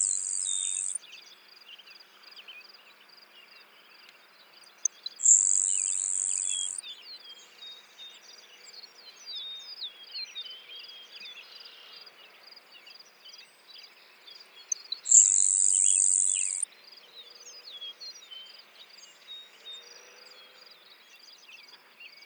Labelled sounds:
Grasshopper Sparrow (Ammodramus savannarum)
- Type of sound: song